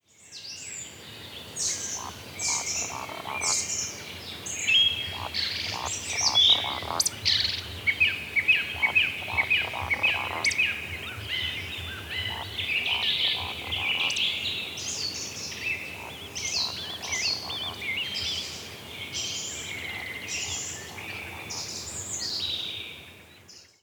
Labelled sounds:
Eurasian Woodcock (Scolopax rusticola)
- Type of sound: song
- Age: adult
- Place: Naturpark Stromberg-Heuchelberg, Baden-Württemberg, Germany
- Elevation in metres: 300
- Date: 2020-05-21 21:20
- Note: Right after the songster of XC590040 has disappeared, another one flies from east to west. High-pass filter 75 Hz 48 dB, Volume +10 dB